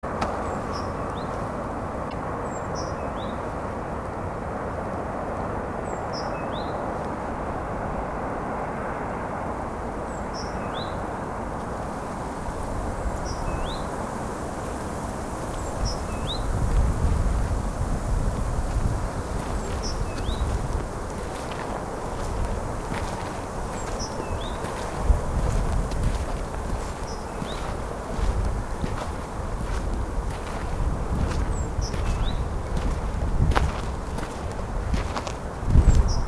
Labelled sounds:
Great Tit (Parus major)
- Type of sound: call
- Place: Cheboksary, gorod Cheboksary, Chuvashia, Russian Federation
- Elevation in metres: 150
- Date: 2014-03-09 11:00